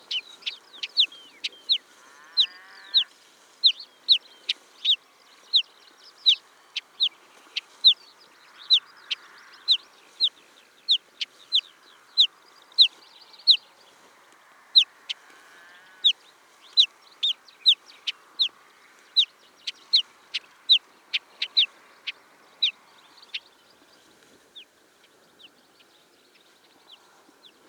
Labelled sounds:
Isabelline Wheatear (Oenanthe isabellina)
- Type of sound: alarm call
- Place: Selenga river delta, Buryatiya Republits, Russian Federation
- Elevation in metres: 460
- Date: 2019-06-23 05:00